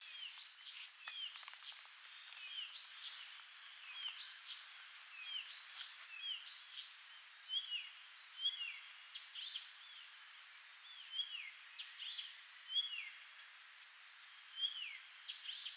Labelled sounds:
Blyth's Reed Warbler (Acrocephalus dumetorum)
- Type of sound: song
- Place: Karlholm Klockstapeln, Tierp Municipality, Uppsala län, Sweden
- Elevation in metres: 0
- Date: 2022-06-21 01:00